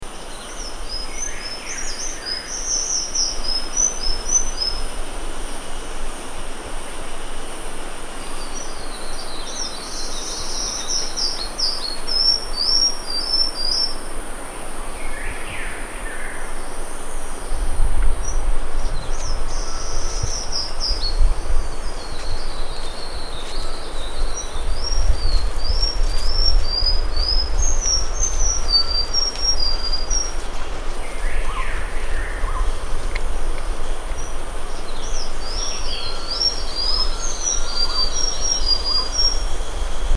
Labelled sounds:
White-gorgeted Flycatcher (Anthipes monileger)
- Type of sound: song
- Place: Eaglenest Wildlife Sanctuary, Arunachal Pradesh, India
- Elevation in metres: 1340
- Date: 2012-04-24 09:30